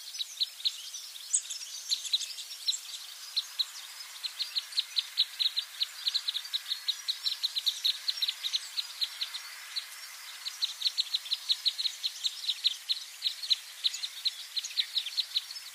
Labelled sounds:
Red Crossbill (Loxia curvirostra)